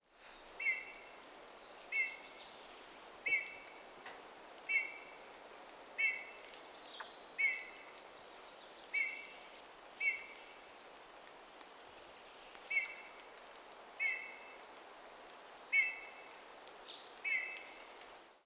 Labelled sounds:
Eurasian Bullfinch (Pyrrhula pyrrhula)
- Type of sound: call
- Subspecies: pyrrhula
- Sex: male
- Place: Tuksi / Bergsby, Lääne-Nigula Parish, Lääne maakond, Estonia
- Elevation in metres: 20
- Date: 2020-04-21 11:00